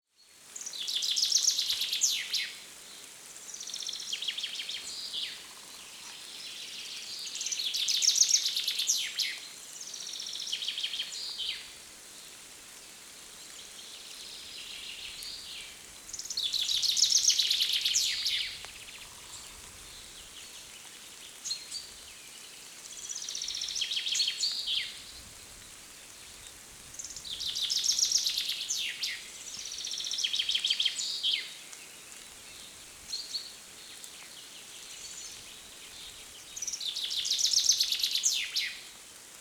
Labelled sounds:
Common Chaffinch (Fringilla coelebs)
- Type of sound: song
- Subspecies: transcaspia
- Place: Darkesh, Maneh Va Samalqan, North Khorasan Province, Iran
- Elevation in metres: 1800
- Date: 2022-04-30 12:45